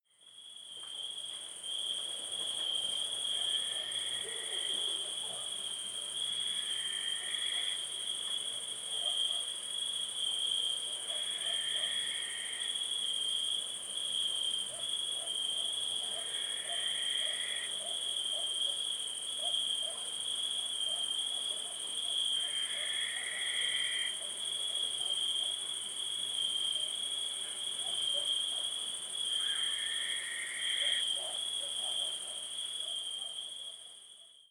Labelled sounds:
Western Barn Owl (Tyto alba)
- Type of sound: call
- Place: Pusztaeldorado (near Tiszagyenda), Tiszafüred District, Jász-Nagykun-Szolnok, Hungary
- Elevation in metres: 80
- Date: 2021-07-15 21:55